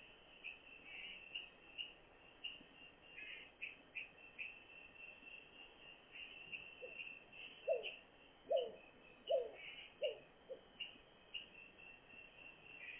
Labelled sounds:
Mottled Owl (Strix virgata)
- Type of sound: song